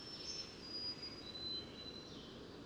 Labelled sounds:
White-throated Sparrow (Zonotrichia albicollis)
- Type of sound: song
- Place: LC Gunn Park, Canada
- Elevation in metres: 600
- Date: 2022-06-30 08:00